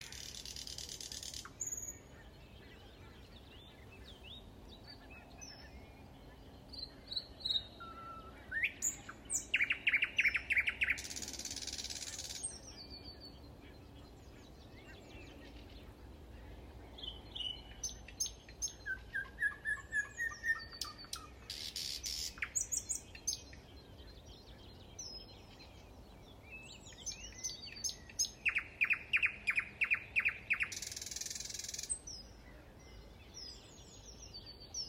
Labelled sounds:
Thrush Nightingale (Luscinia luscinia)
- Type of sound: song
- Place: Vindbron (near Uppsala), Uppsala, Uppsala län, Sweden
- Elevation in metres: 0
- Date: 2023-05-09 04:48